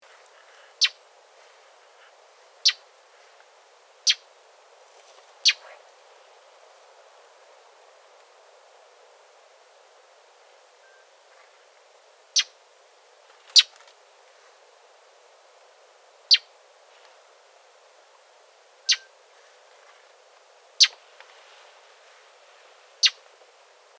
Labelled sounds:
Northern Mockingbird (Mimus polyglottos)
- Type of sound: call
- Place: Pueblo Lake State Park, Pueblo Co., Colorado, United States
- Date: 2008-02-09 11:00